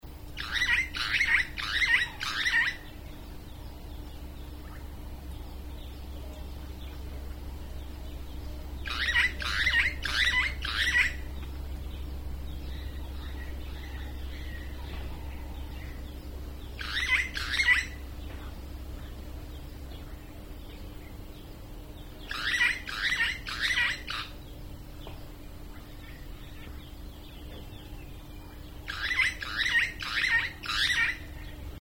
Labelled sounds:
Burchell's Starling (Lamprotornis australis)
- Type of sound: Call
- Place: Talamati Camp Kruger National Park, South Africa
- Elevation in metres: 515
- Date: 2009-09-30 15:50